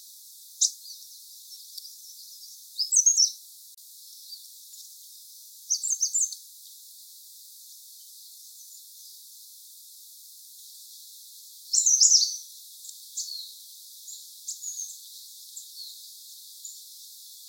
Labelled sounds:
Ashy-throated Warbler (Phylloscopus maculipennis)
- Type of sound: song